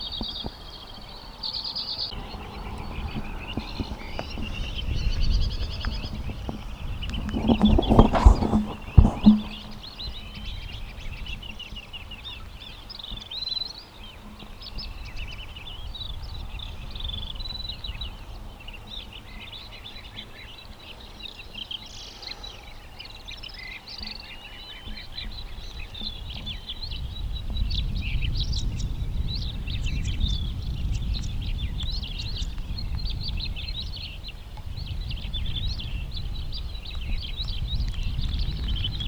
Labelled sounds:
Melodious Lark (Mirafra cheniana)